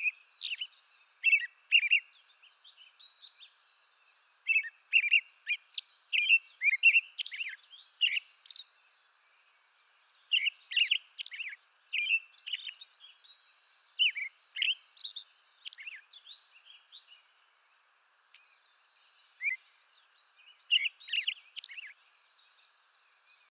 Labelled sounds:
American Robin (Turdus migratorius)
- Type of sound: song